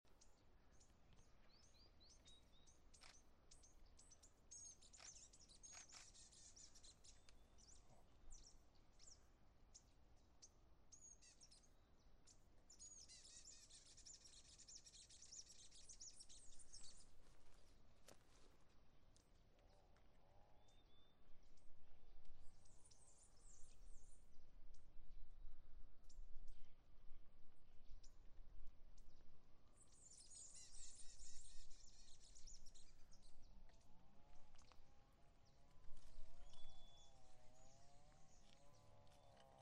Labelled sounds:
Black-capped Warbling Finch (Microspingus melanoleucus)
- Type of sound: song
- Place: Florida, Santa Cruz, Bolivia
- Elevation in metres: 1800
- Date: 2016-09-07 16:00